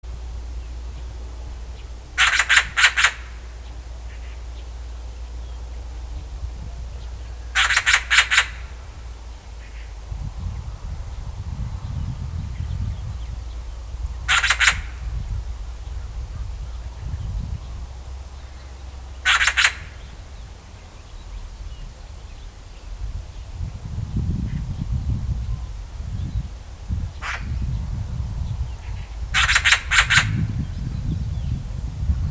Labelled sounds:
Oriental Magpie (Pica serica)
- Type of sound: call
- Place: Yasnoye, gorod Artem, Primorskiy kray, Russian Federation
- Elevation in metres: 20
- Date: 2015-04-20 15:00